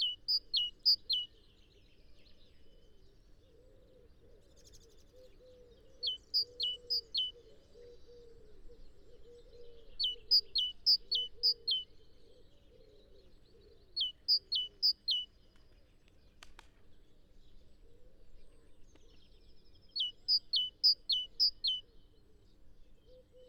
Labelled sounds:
Great Tit (Parus major)
- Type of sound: song